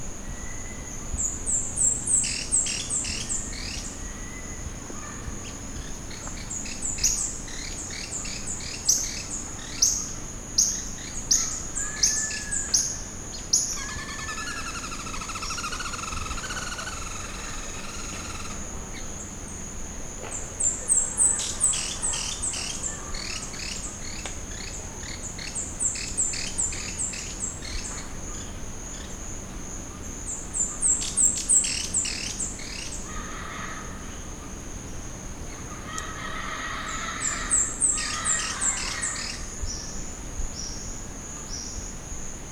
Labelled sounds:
Speckled Spinetail (Cranioleuca gutturata)
- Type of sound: song
- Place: Iranduba, Amazonas, Brazil
- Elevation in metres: 20
- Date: 2016-10-21 07:30